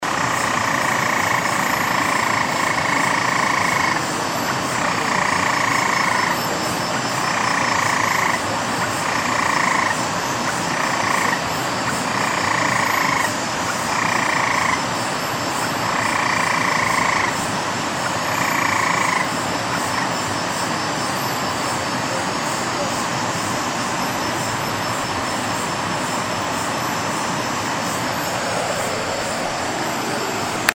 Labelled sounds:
Stiles's Tapaculo (Scytalopus stilesi)
- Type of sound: song
- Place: P. N. R. R. Ucumari, Risaralda, Colombia
- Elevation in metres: 1650
- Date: 2012-08-06 07:56